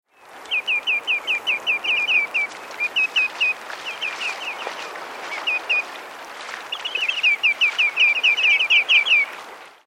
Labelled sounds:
Common Greenshank (Tringa nebularia)
- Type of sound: call
- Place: Marismas de Caldebarcos, Carnota, Galicia, Spain
- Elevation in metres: 0
- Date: 2021-10-12 13:00